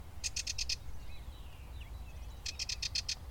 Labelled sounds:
Sardinian Warbler (Curruca melanocephala)
- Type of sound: call
- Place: Tarragonès (near Cambrils), Tarragona, Catalunya, Spain
- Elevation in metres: 30
- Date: 2020-01-08 16:00